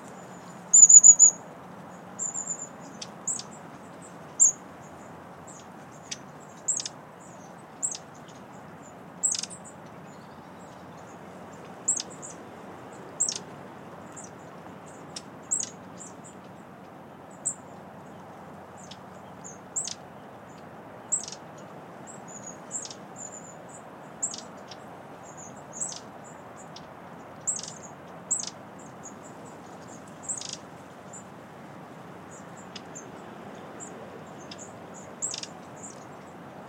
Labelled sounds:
Long-tailed Tit (Aegithalos caudatus)
- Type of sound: call